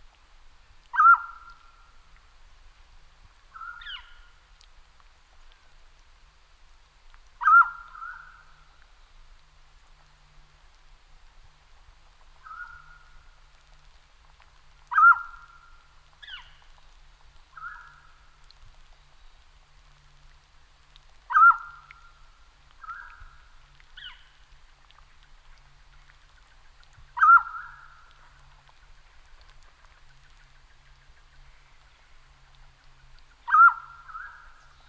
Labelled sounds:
Mountain Quail (Oreortyx pictus)
- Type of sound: song